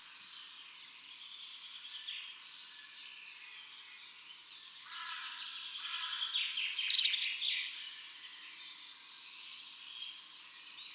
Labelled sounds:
European Crested Tit (Lophophanes cristatus)
- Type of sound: song
- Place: Dieschburgerhof, Germany
- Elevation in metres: 140
- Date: 2014-04-07 08:30